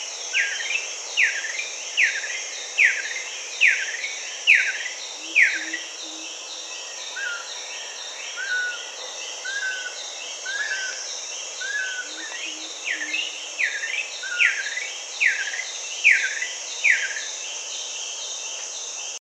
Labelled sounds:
Rufous-collared Kingfisher (Actenoides concretus)
- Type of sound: call